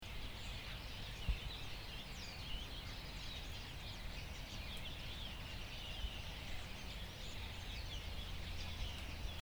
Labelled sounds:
Common Linnet (Linaria cannabina)
- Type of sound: call
- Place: Great Britain (near Ridlington), Rutland, England, United Kingdom
- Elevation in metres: 110
- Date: 2021-01-15 11:00
- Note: Calls from flock (tens of birds) in crown of copse by farmland